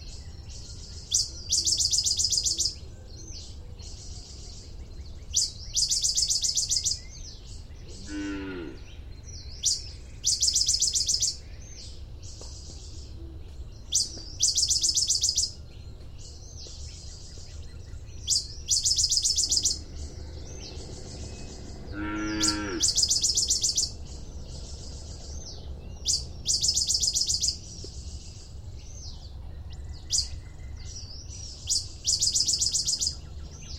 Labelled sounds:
Black-chested Sparrow (Peucaea humeralis)
- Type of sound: song